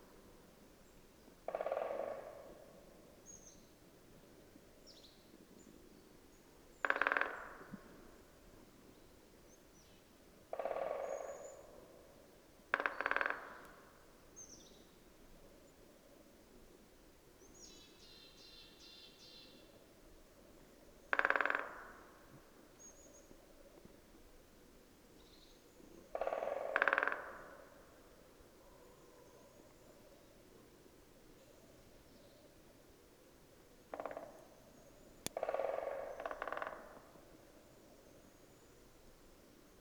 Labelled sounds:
Great Spotted Woodpecker (Dendrocopos major)
- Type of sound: drumming